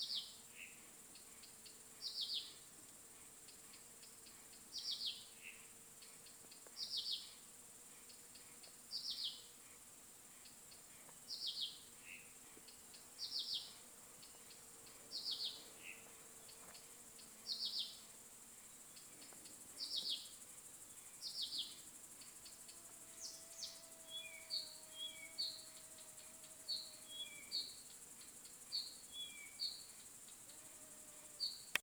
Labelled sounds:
Blyth's Reed Warbler (Acrocephalus dumetorum)
- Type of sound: song